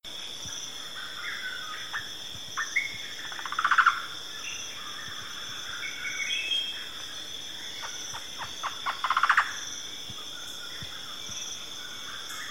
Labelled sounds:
Western Nicator (Nicator chloris)
- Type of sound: song
- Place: Ivindo, Ogooue-Ivindo, Gabon
- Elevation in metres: 550
- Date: 2013-12-10 08:10